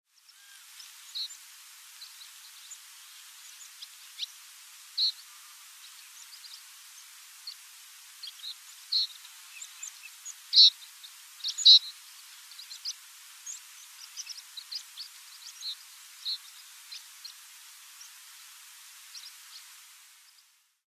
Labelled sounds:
Common Reed Bunting (Emberiza schoeniclus)
- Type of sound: flight call
- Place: Coastal meadows near Põgari-Sassi, Estonia
- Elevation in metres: 0
- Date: 2017-09-08 10:23
- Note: Migrating bird passing low overhead. Recorded from webcam Põgari-Sassi, Ridala Parish, Lääne maakond, Estonia